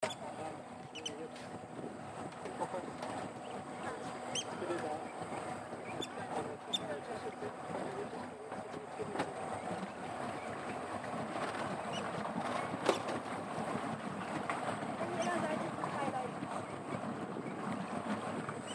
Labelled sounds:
White-crowned Lapwing (Vanellus albiceps)
- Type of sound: call
- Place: Sesheke, Western Province, Zambia
- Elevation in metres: 950
- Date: 2016-12-14 15:30